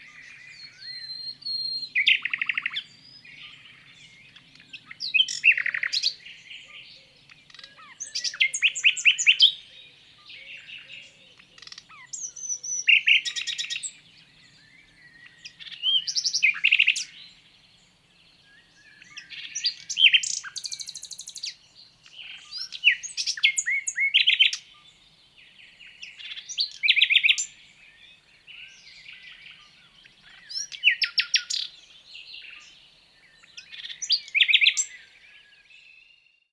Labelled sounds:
Common Nightingale (Luscinia megarhynchos)
- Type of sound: song